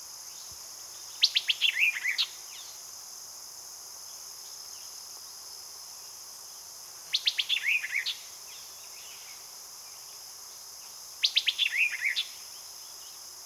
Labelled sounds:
White-eyed Vireo (Vireo griseus)
- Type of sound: song